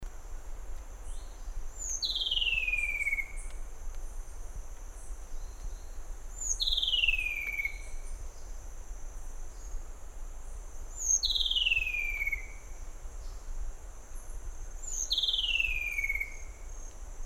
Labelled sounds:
White-breasted Wood Wren (Henicorhina leucosticta)
- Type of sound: call
- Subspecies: hauxwelli
- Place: Nuevo Mundo, Resguardo Indígena Jardín de la Sierra, Orito, Putumayo, Colombia
- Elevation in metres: 800
- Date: 2016-05-21 11:30